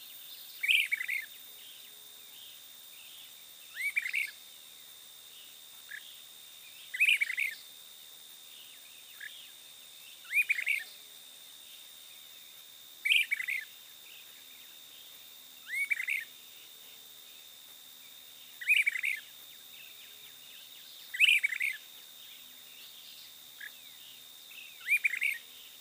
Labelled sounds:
Brown-crested Flycatcher (Myiarchus tyrannulus)
- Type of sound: dawn song